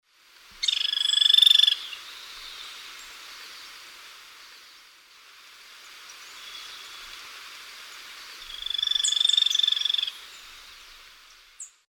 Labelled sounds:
Yellow-vented Woodpecker (Veniliornis dignus)
- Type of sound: call
- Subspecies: baezae
- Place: Napo: 'Cabañas San Isidro', 1-2 km SW Cosanga, Ecuador
- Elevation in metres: 2050